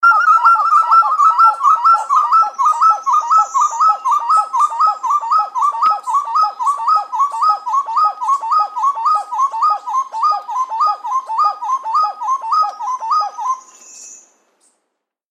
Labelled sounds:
Rufous-fronted Wood Quail (Odontophorus erythrops)
- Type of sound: song
- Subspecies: parambae
- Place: Un Poco del Choco, Pichincha, Ecuador
- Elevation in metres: 1200
- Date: 2014-11-25 07:30
- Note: playback of own song